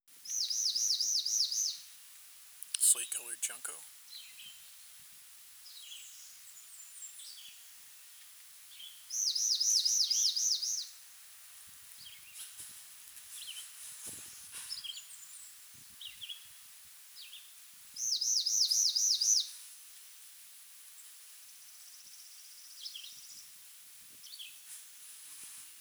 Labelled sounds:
Dark-eyed Junco (Junco hyemalis)
- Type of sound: song
- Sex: male
- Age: adult
- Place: Shenandoah NP, Lewis Mountain Campground, Page County, Virginia, United States
- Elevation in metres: 1100
- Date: 2023-05-19 10:21